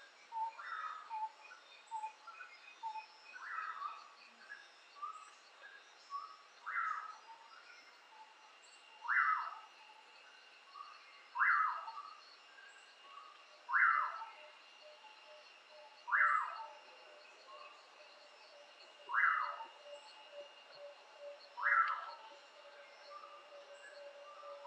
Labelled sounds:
Tawny-bellied Screech Owl (Megascops watsonii)
- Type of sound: song